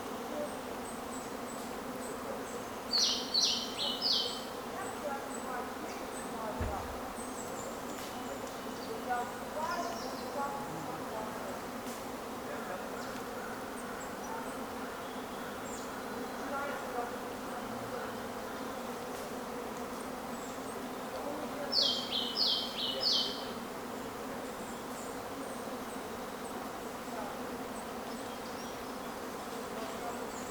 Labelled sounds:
Eastern Crowned Warbler (Phylloscopus coronatus)
- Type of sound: song